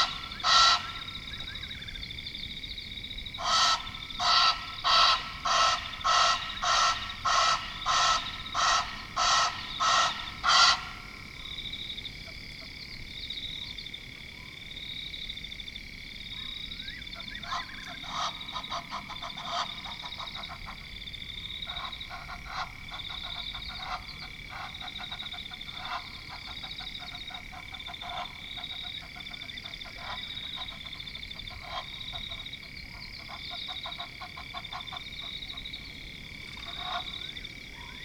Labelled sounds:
Egyptian Goose (Alopochen aegyptiaca)
- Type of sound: call